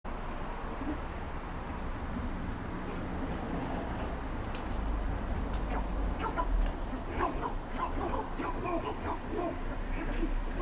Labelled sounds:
Northern Bald Ibis (Geronticus eremita)
- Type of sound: call
- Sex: female, male
- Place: frontera, cádiz, andalucía, Spain
- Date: 2017-03-01